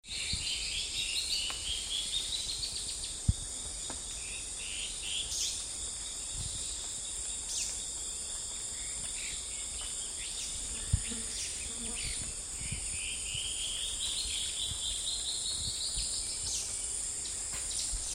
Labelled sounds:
Dusky-throated Antshrike (Thamnomanes ardesiacus)
- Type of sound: song
- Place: Ecuador Sani lodge, Napo, Ecuador
- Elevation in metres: 200
- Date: 2006-11-28 10:00